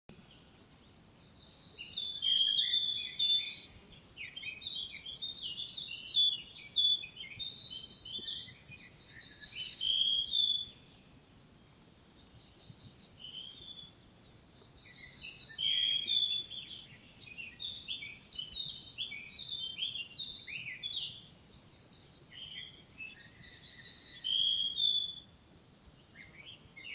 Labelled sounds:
Ortolan Bunting (Emberiza hortulana)
- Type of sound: song
- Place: Dahme-Spreewald (near Heidesee), Brandenburg, Germany
- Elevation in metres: 40
- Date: 2018-06-04 09:15